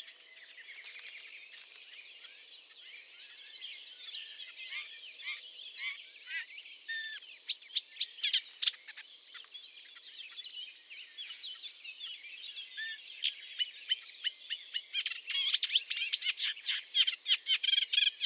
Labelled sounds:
Eurasian Reed Warbler (Acrocephalus scirpaceus)
- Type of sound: song